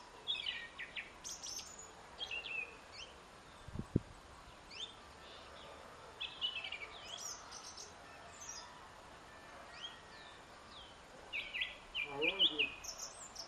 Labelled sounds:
Song Thrush (Turdus philomelos)
- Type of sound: song